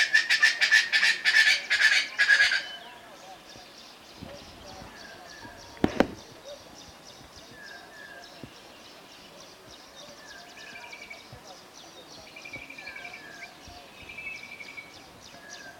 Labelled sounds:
Swierstra's Spurfowl (Pternistis swierstrai)
- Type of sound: song